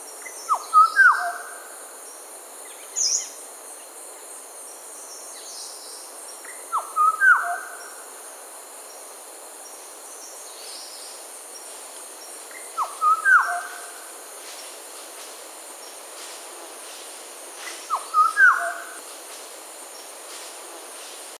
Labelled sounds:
Maroon Oriole (Oriolus traillii)
- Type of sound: song